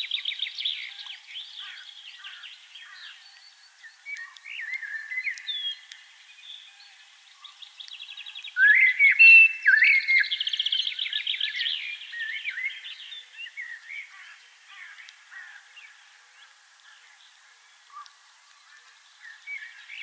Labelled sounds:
Common Blackbird (Turdus merula)
- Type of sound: song